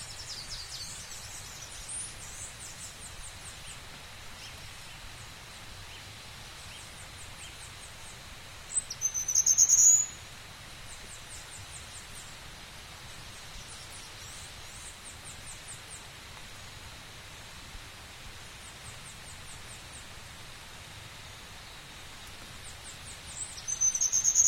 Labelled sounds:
Choco Warbler (Myiothlypis chlorophrys)
- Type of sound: song?